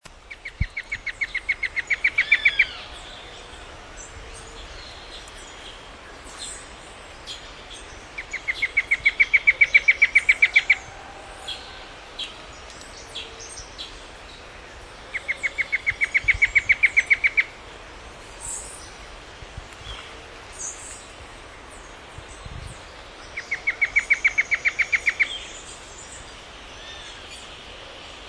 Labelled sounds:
Black-hooded Antwren (Formicivora erythronotos)
- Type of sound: call, song
- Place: Perequê - Angra dos Reis - RJ, Brazil
- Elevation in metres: 50
- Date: 2006-09-08 06:30